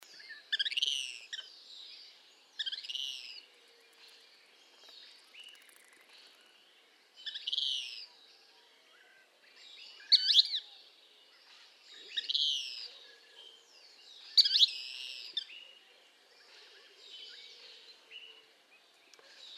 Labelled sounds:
Thick-billed Kingbird (Tyrannus crassirostris)
- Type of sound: call, dawn song
- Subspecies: pompalis
- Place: Las Cabras, Álamos, Sonora, Mexico
- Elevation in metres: 300
- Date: 2018-07-21 05:16
- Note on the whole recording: dawn song, but not fully enthused (most individuals no longer doing dawn song at this time of year), quickly shifting to a mix of calls and part of dawn song